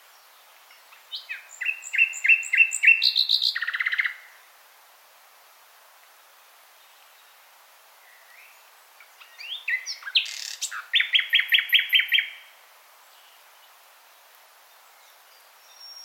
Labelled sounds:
Common Nightingale (Luscinia megarhynchos)
- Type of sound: song